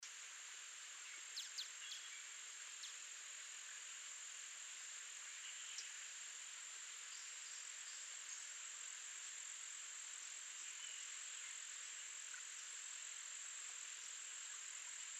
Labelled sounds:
Wine-throated Hummingbird (Selasphorus ellioti)
- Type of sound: call, song
- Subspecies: ellioti
- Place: Campamento El Triunfo, Chiapas, Mexico
- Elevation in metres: 1900
- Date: 2015-03-23 09:08
- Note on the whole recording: better after 0:25, best after 1:05; cont. adult male from perches on saplings, occasionally in brief hovering flight; complex song and calls ; 5th recording of this individual